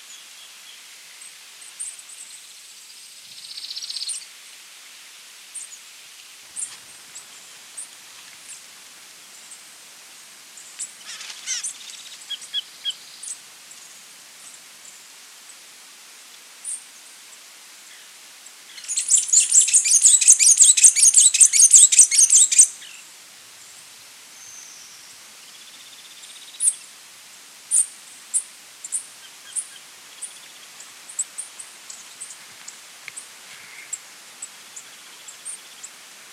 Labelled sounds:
Scarlet-bellied Mountain Tanager (Anisognathus igniventris)